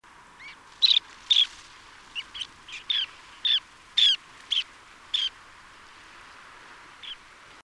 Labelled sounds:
Dunlin (Calidris alpina)
- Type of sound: alarm call, flight call
- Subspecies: alpina
- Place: Gmina Stegna, Nowy Dwór Gdański County, Pomeranian Voivodeship, Poland
- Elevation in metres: 0
- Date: 2015-09-20 14:00
- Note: on passing by raptor